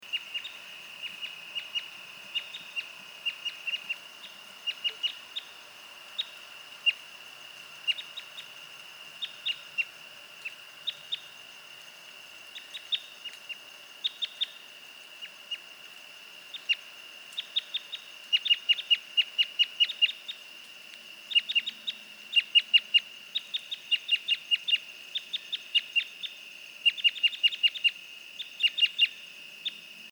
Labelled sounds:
Red Crossbill (Loxia curvirostra)
- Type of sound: call
- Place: Milford Town (near Brookline), Hillsborough County, New Hampshire Palmer Bartel Conservation Land, United States
- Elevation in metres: 110
- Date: 2020-08-15 09:00